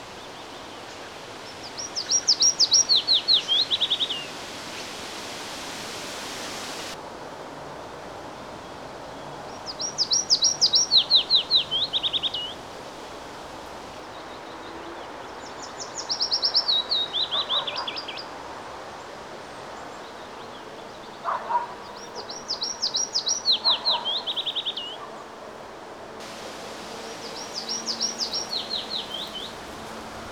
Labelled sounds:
Willow Warbler (Phylloscopus trochilus)
- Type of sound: call
- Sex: male
- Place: Białystok (near Bialystok), Białystok County, Podlaskie Voivodeship, Poland
- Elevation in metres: 150
- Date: 2014-05-04 16:00
- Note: intervals between vocalizations shortened